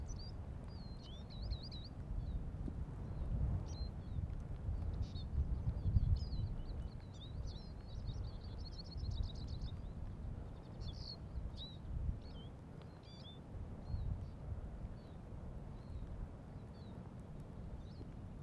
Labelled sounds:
Eurasian Siskin (Spinus spinus)
- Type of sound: song
- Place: Myslivka, Dolyns'kyi district, Ivano-Frankivsk Oblast, Ukraine
- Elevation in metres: 1400
- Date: 2023-04-29 14:30